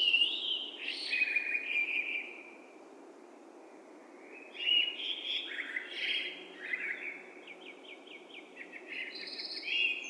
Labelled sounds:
Chinese Blackbird (Turdus mandarinus)
- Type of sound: dawn song